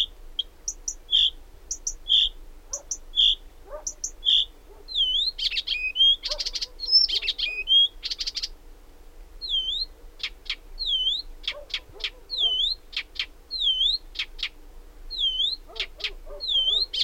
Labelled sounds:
Blyth's Reed Warbler (Acrocephalus dumetorum)
- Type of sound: song